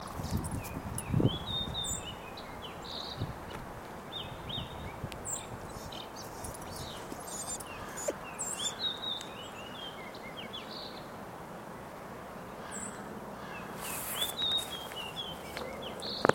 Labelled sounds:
Red Fox Sparrow (Passerella iliaca)
- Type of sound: song
- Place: Peterborough, Peterborough County, Ontario, Canada
- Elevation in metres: 220
- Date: 2015-04-22 06:30
- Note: Singing from dogwoods next to path. Bird may have been 10-20ft back from trail in shrubs. Dog and finch sp. also in recording